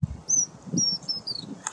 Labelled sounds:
Straneck's Tyrannulet (Serpophaga griseicapilla)
- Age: adult
- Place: Rincón de los Ciervos, Departamento de Artigas, Uruguay
- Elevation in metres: 60
- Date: 2021-08-19 16:00